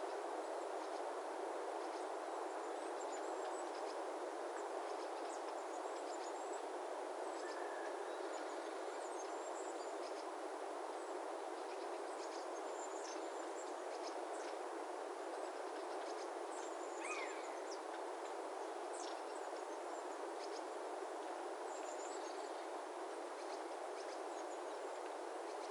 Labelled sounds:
Long-tailed Tit (Aegithalos caudatus)